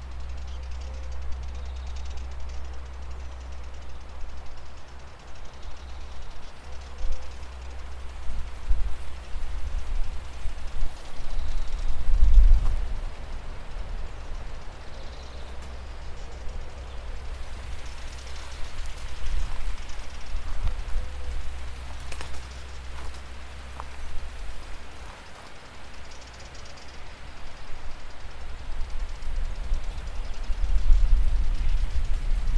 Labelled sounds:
Sardinian Warbler (Curruca melanocephala)